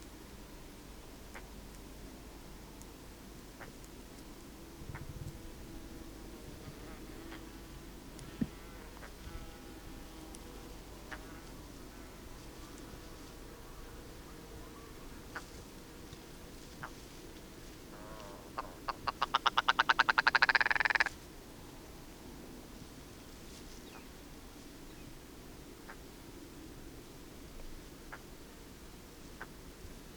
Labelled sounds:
Willow Ptarmigan (Lagopus lagopus)